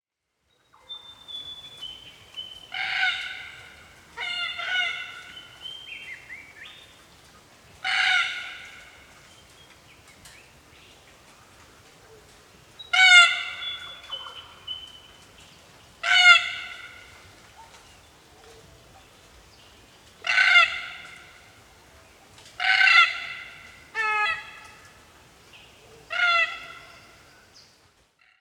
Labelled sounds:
Red-tailed Black Cockatoo (Calyptorhynchus banksii)
- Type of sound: call
- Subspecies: banksii
- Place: Twin Bridges (near Rossville), Cook Shire, Queensland, Australia
- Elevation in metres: 200
- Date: 2018-09-05 07:30